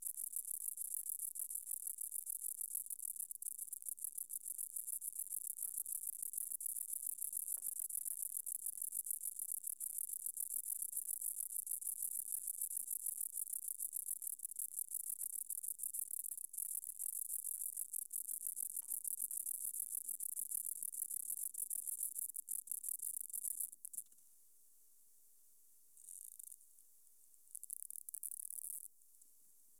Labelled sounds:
Stripe-winged Grasshopper (Stenobothrus lineatus)